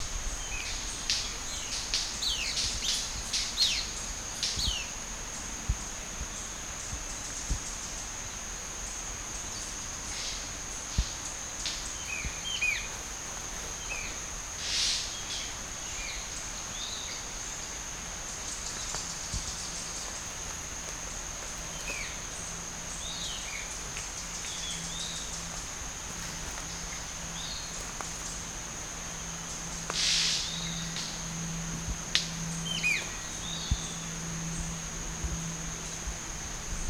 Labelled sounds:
Golden-collared Manakin (Manacus vitellinus)
- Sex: male
- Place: Bosques de Quebrada Sinifana, Colombia
- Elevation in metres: 650
- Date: 2023-06-08 11:30